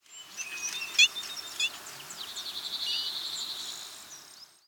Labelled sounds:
Corsican Finch (Carduelis corsicana)
- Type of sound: call
- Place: Arrondissement de Corte (near Albertacce), Haute-Corse, Corse, France
- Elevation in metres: 1400
- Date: 2021-06-26 19:30